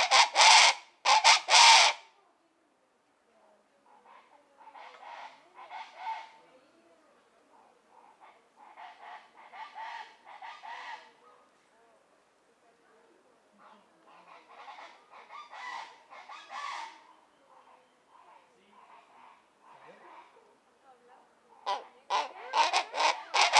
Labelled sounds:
Rufous-headed Chachalaca (Ortalis erythroptera)
- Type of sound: song